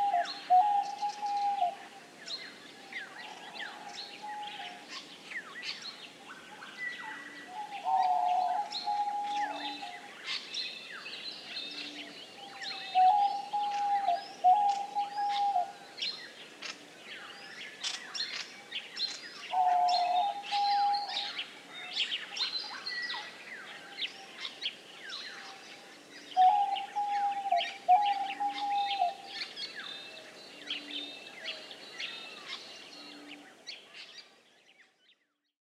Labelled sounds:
Diamond Dove (Geopelia cuneata)
- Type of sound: song